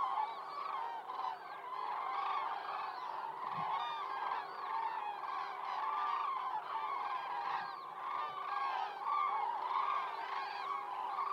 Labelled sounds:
Common Crane (Grus grus)